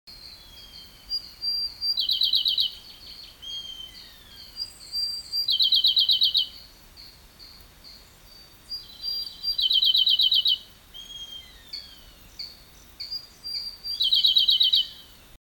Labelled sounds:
Brown Emutail (Bradypterus brunneus)
- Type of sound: song
- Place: Vohiparara Section, Ranomafana National Park, Madagascar
- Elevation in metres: 1100
- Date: 2021-01-13 10:30